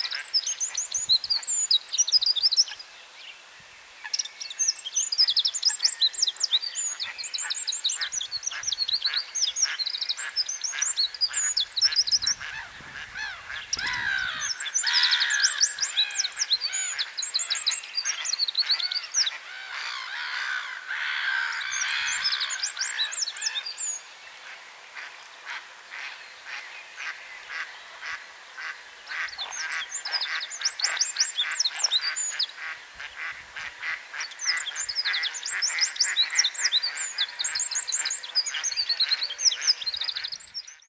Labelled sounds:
Eurasian Wren (Troglodytes troglodytes)